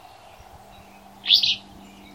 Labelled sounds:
Willow Flycatcher (Empidonax traillii)
- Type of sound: song
- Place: Narragansett, Washington County, Rhode Island, United States
- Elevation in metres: 15
- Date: 2015-06-27 08:00
- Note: Recorded with Canon EOS Rebel T3i built-in mic. Filtered for noise, cropped, and slightly amplified with Audacity. Behavior: actively flying around brushy area by phragmites, sang several times (sometimes sounding like Alder), and gave several "pip" calls as well. Plumage: empid. Conditions: sunny, 65 F, moderately windy morning